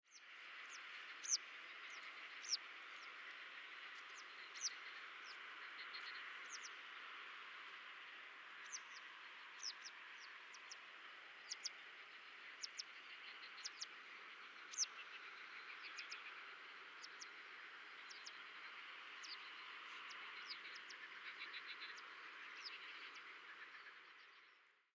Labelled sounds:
Citrine Wagtail (Motacilla citreola)
- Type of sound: flight call
- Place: Babolsar, Mazandaran Province, Iran
- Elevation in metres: -20
- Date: 2017-04-16 19:08